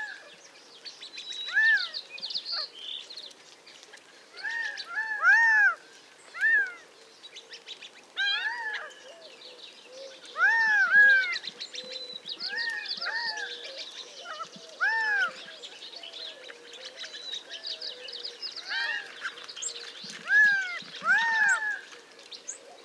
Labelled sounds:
Gambel's Quail (Callipepla gambelii)